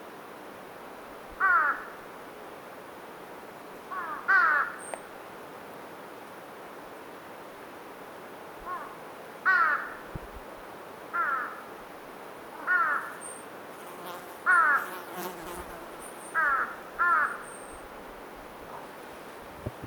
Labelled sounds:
Large-billed Crow (Corvus macrorhynchos)
- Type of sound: call